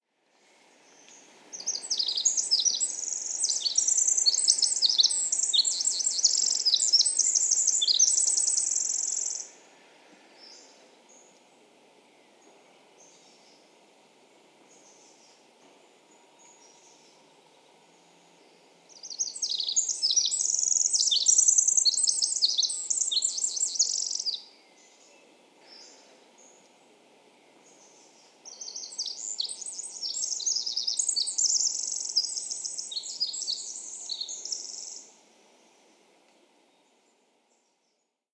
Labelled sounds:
Pacific Wren (Troglodytes pacificus)
- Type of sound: song
- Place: Big Basin Redwoods, State Park (near Boulder Creek), California, United States
- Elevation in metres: 300
- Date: 2018-06-09 9:52
- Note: Habitat: old growth Coast Redwood and mixed forest. Temperature: low to mid 60 deg F. Weather: fog clearing to sunny. Equipment: Marantz PMD 661, Roché 24 inch parabola, Sennheiser ME 62